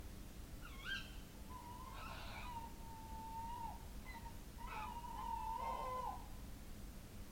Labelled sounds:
Tawny Owl (Strix aluco)
- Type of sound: song
- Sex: female
- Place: Culemborg, Culemborg, Gelderland, Netherlands
- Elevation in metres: 0
- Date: 2018-10-08 01:30
- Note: Sounds like female song